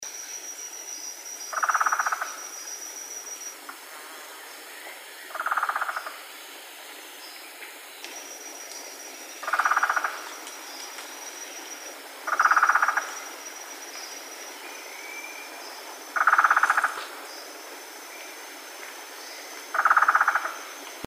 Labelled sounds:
Surucua Trogon (Trogon surrucura)
- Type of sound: call
- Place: complexo cárstico rio da Conceição, Taguatinga, Tocantins, Brazil
- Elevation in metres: 550
- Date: 2012-05-09 08:00